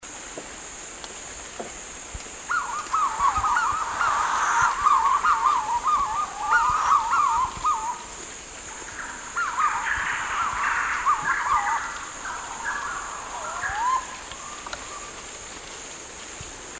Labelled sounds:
Purple-throated Fruitcrow (Querula purpurata)
- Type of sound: call
- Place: Musacarucha, Loreto, Peru
- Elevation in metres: 150
- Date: 2013-06-05 08:30